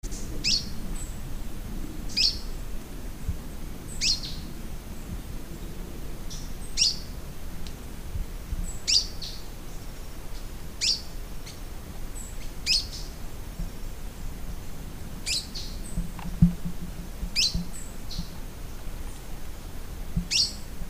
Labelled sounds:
Unicolored Antwren (Myrmotherula unicolor)
- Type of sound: call
- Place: Itajaí-mirim, Parque Nacional da Serra do Itajaí, Presidente Nereu, Santa Catarina, Brazil
- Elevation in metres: 450
- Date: 2009-05-13